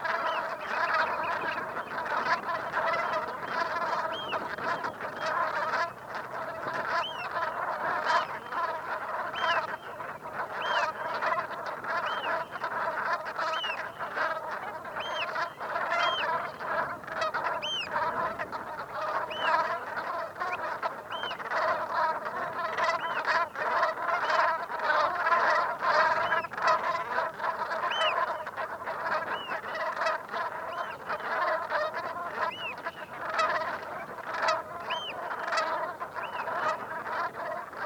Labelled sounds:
Brant Goose (Branta bernicla)
- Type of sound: call